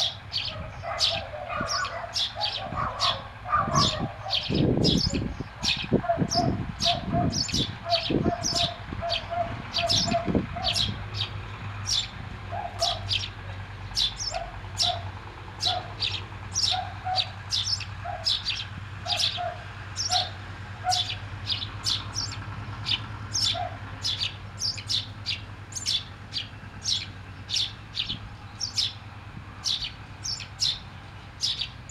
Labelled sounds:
Eurasian Tree Sparrow (Passer montanus)
- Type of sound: song